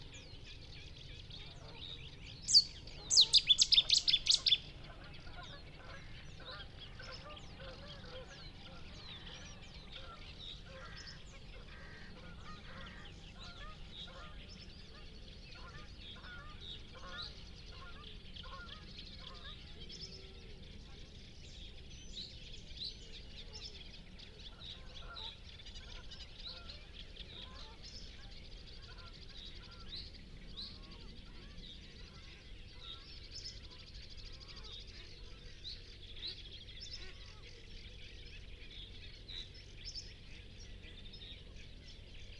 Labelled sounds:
Cetti's Warbler (Cettia cetti)
- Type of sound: song
- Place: Mendip District, Somerset, England, United Kingdom
- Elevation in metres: 0
- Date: 2017-05-14 06:31
- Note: Cetti's warbler song ... not filtered ... parabolic ... background noise